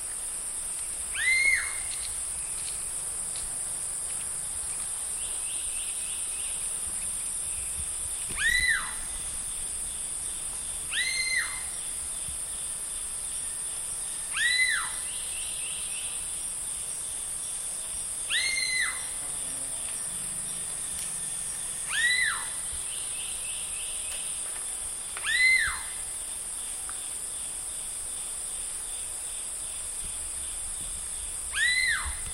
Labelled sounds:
Banded Broadbill (Eurylaimus javanicus)